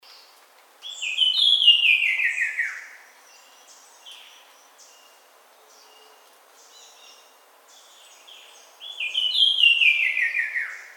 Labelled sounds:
Sumichrast's Wren (Hylorchilus sumichrasti)
- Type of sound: song
- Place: 4 km southwest of La Joya de Santa María, Oaxaca, Mexico
- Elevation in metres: 190
- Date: 2009-03-20 16:04